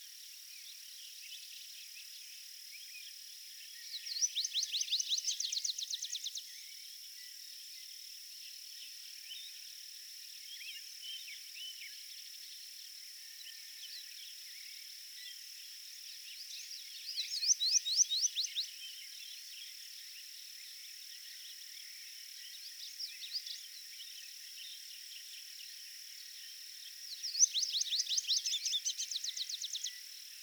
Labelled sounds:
Cinnamon-rumped Seedeater (Sporophila torqueola)
- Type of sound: song